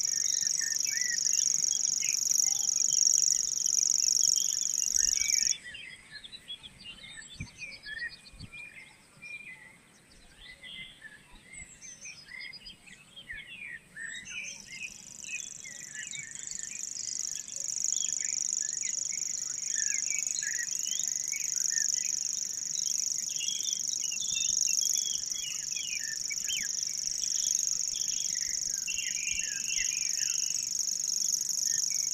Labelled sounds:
Common Grasshopper Warbler (Locustella naevia)
- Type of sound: song